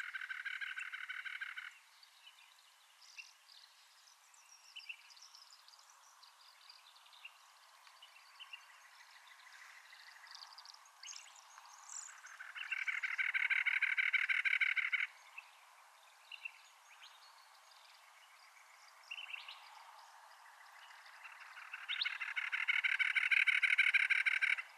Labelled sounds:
Cactus Wren (Campylorhynchus brunneicapillus)
- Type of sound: song